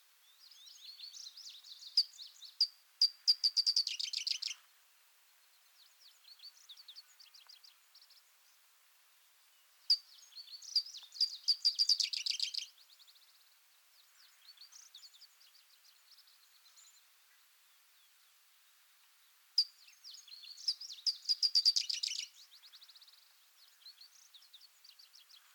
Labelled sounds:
California Towhee (Melozone crissalis)
- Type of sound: song